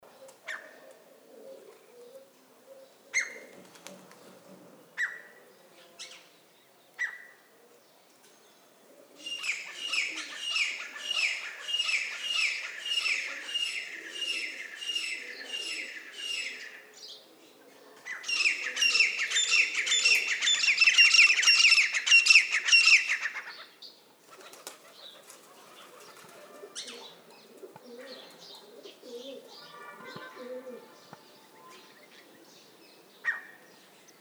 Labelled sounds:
Grey Francolin (Ortygornis pondicerianus)
- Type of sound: flight call, song
- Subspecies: interpositus
- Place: Tal Chapar, Rajasthan, India
- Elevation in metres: 300
- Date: 2014-01-13 13:19